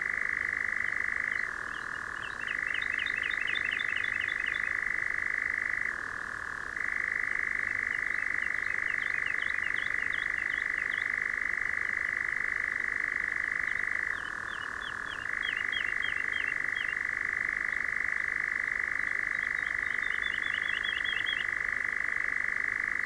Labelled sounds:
European Nightjar (Caprimulgus europaeus)
- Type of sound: song